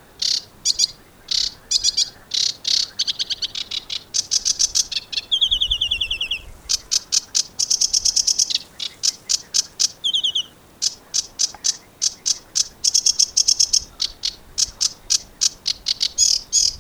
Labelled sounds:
Sedge Warbler (Acrocephalus schoenobaenus)
- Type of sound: song